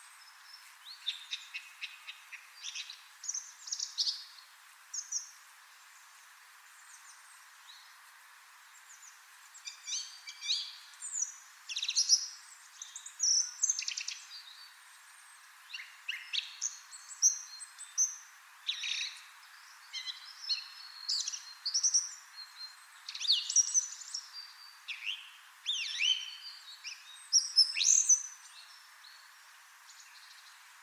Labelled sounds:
Song Thrush (Turdus philomelos)
- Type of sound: song